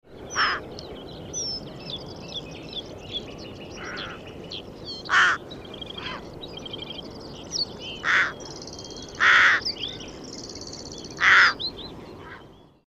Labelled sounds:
Carrion Crow (Corvus corone)
- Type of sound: call
- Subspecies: corone
- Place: Kirschgartshausen, Mannheim, Germany
- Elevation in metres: 97
- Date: 2011-04-17 6:30